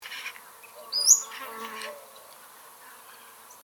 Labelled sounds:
Pacific-slope Flycatcher (Empidonax difficilis)
- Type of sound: call
- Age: adult
- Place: Picacho State Recreation Area, Imperial County, California, United States
- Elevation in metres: 60
- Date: 2021-05-18 08:00
- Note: About 5m away in mix of mesquite and willow